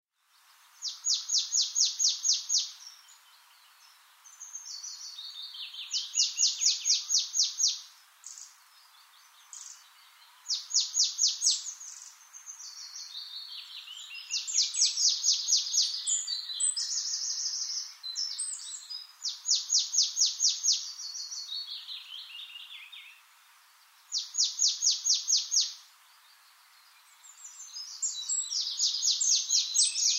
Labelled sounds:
Marsh Tit (Poecile palustris)
- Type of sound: song
- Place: Het Lint, Meijendel, Wassenaar, ZH, Netherlands
- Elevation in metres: 4
- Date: 2011-04-11 06:55
- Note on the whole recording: [52.124, 4.330]